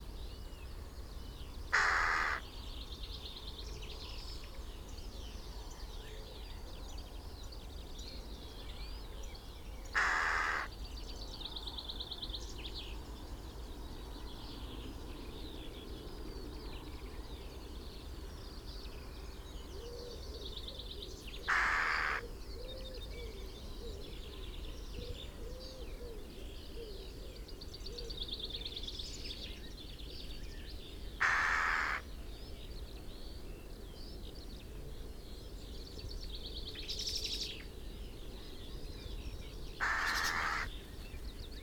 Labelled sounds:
Western Jackdaw (Coloeus monedula)
- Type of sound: call
- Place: Ryedale District (near West Lutton), North Yorkshire, England, United Kingdom
- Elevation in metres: 110
- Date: 2017-05-26 06:40
- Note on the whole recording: Jackdaw call ... not filtered ... parabolic ... not filtered ... recorded close to nest site